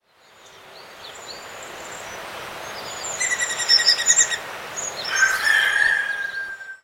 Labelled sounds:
Levaillant's Woodpecker (Picus vaillantii)
- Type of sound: song
- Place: Tireghiste, forest house, Morocco
- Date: 2013-03-23 7:32